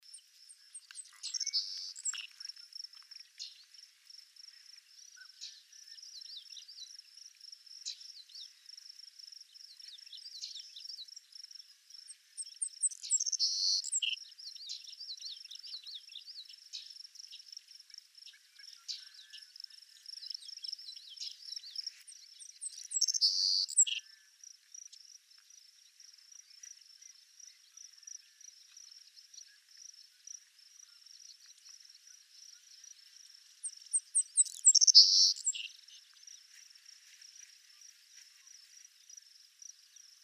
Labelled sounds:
Savannah Sparrow (Passerculus sandwichensis)
- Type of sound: song
- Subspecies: nevadensis
- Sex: male
- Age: adult
- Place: Ruby Lake National Wildlife Refuge, Elko County, Nevada, United States
- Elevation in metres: 1800
- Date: 2018-06-10 09:10
- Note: individual no 3 recorded on this date (of five plus); singing from a 1m weed stalk; interval altered by six minutes at 0:22, the first song after that could be missing one or two opening high notes from the look of it; was not staying up long